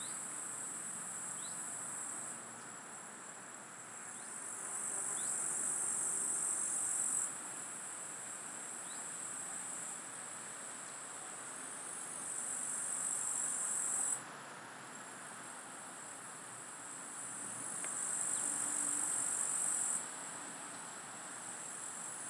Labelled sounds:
Common Chiffchaff (Phylloscopus collybita)
- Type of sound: call